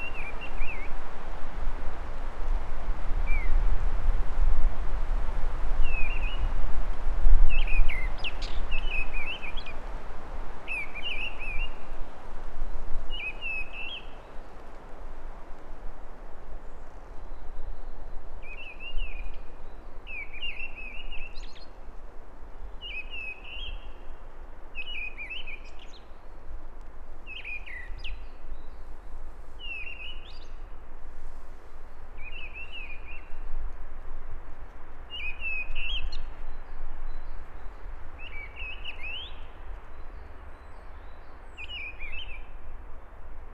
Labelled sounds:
Mistle Thrush (Turdus viscivorus)
- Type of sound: song